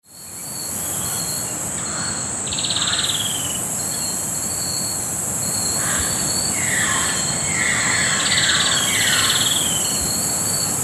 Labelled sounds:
Sapayoa (Sapayoa aenigma)
- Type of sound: call
- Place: Esmeraldas: right bank Rio Santiago, above Estero Pote 7 km E Playa de Oro, Ecuador
- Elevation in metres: 100
- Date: 1999-10-22 17:10